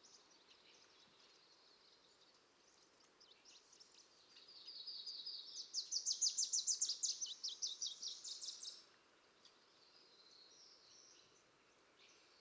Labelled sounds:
Wilson's Warbler (Cardellina pusilla)
- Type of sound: song